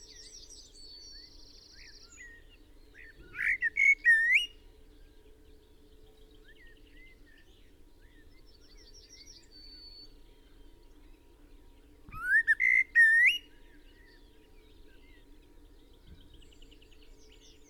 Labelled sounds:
Common Blackbird (Turdus merula)
- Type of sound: song